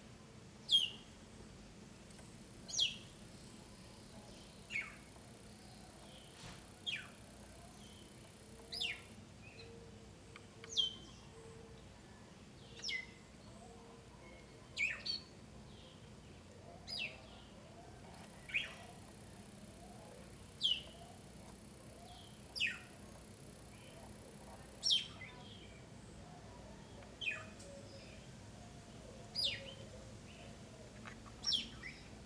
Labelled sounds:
Pearly-eyed Thrasher (Margarops fuscatus)
- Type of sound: song